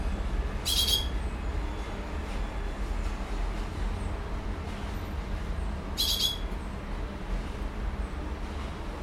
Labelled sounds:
Violaceous Euphonia (Euphonia violacea)
- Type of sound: call
- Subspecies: aurantiicollis
- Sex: female
- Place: Botafogo, Rio de Janeiro, Brazil
- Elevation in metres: 20
- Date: 2017-06-30 07:00
- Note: Bird eating at feeder